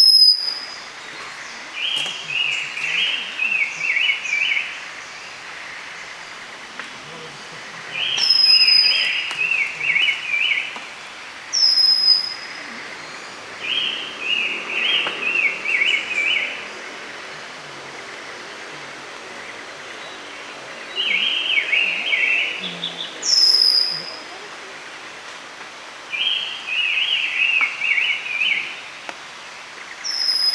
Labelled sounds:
Malayan Whistling Thrush (Myophonus robinsoni)
- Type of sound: call